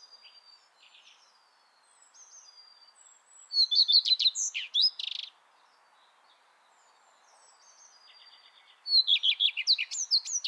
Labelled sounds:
Common Redstart (Phoenicurus phoenicurus)
- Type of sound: song